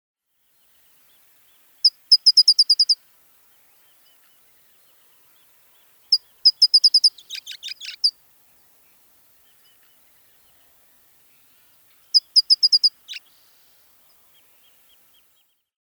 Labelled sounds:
California Towhee (Melozone crissalis)
- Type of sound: song
- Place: Pamo Valley, Ramona, San Diego County, California, United States
- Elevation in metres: 300
- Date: 2021-04-08 07:57